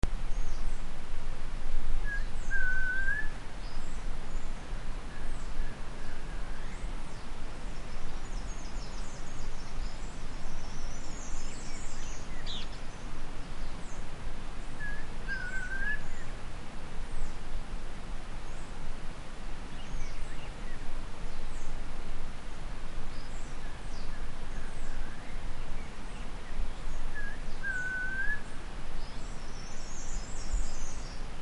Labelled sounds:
Watkins's Antpitta (Grallaria watkinsi)
- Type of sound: call
- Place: Sozoranga, Loja, Ecuador
- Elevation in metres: 1600
- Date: 2008-04-01 08:15